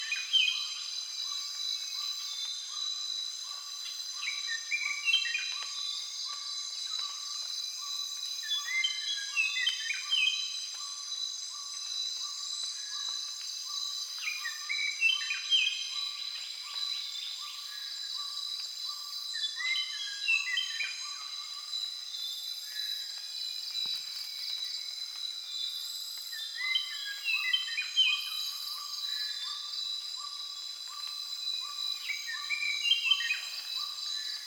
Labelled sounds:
Spotted Fantail (Rhipidura perlata)
- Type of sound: song
- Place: Lenggor, Mersing District (near Kahang), Johor, Malaysia
- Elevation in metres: 60
- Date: 2023-07-23 06:56